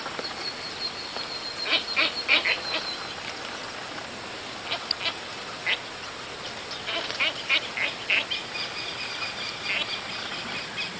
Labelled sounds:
White-faced Ibis (Plegadis chihi)
- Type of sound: flight call, song
- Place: Petrolândia, Santa Catarina, Brazil
- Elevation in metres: 460
- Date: 2011-10-08 14:16